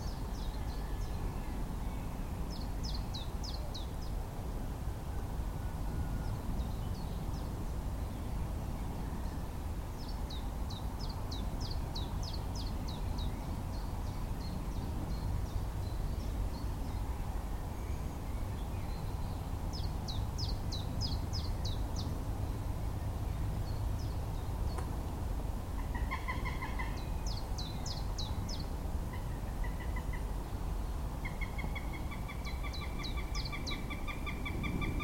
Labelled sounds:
Northern Goshawk (Accipiter gentilis)